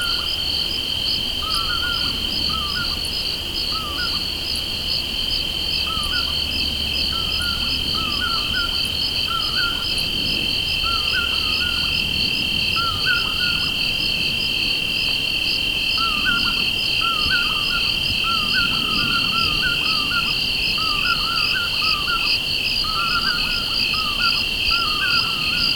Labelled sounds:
Common Poorwill (Phalaenoptilus nuttallii)
- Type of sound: call